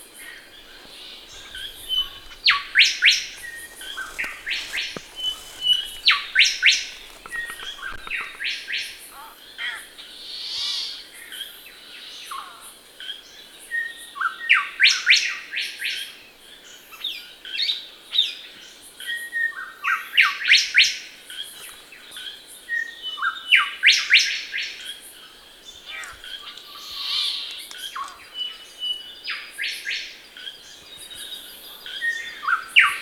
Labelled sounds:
Hooded Whistler (Pachycephala implicata)
- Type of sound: song